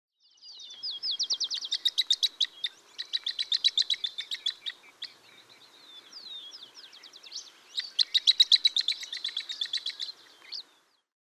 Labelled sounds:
Scale-throated Earthcreeper (Upucerthia dumetaria)
- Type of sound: song
- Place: Sierra Baguales, XII Regiòn, Chile
- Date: 2018-12-14 06:00